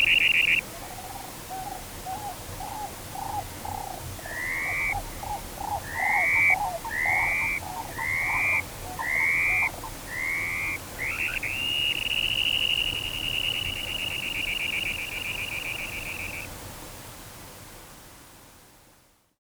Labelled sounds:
Dunlin (Calidris alpina)